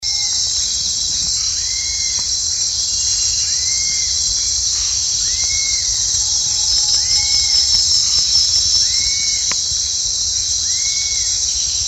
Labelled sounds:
Purplish Jacamar (Galbula chalcothorax)
- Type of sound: call
- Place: Orellana: 'Maxus' road km 37 (27 km SSE Pompeya), Ecuador
- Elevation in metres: 250
- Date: 1994-07-12 17:55